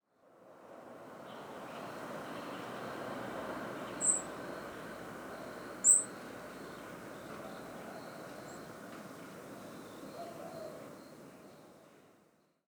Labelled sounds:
Japanese Thrush (Turdus cardis)
- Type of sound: call
- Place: Tianlin Community, Shanghai, China
- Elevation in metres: 10
- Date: 2022-10-11 06:10
- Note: unattended recording, urban habitat most likely Turdus cardis based on the pitch range and vibrating quality